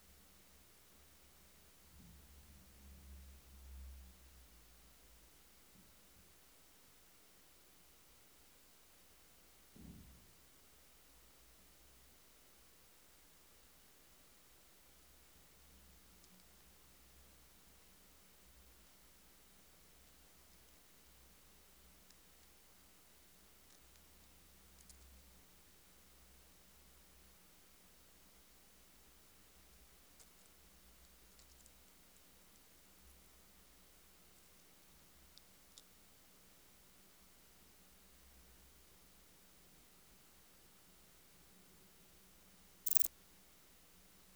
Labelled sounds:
Graceful Bush-cricket (Pachytrachis gracilis)
- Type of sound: calling song